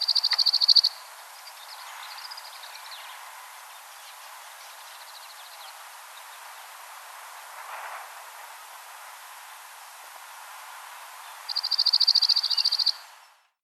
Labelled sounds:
Cirl Bunting (Emberiza cirlus)
- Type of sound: song